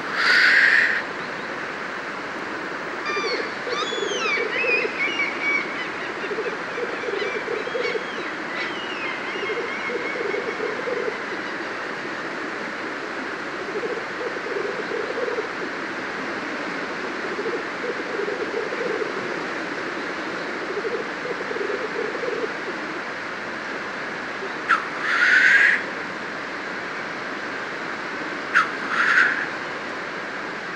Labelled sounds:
Black Grouse (Lyrurus tetrix)
- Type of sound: display